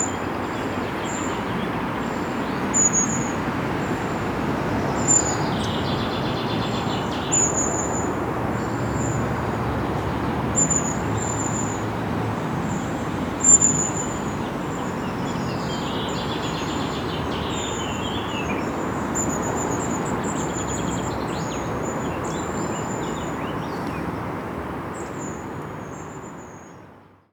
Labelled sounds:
Long-tailed Tit (Aegithalos caudatus)
- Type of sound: call